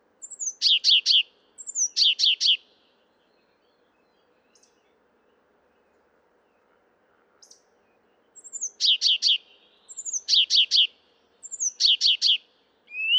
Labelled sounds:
Blyth's Reed Warbler (Acrocephalus dumetorum)
- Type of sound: song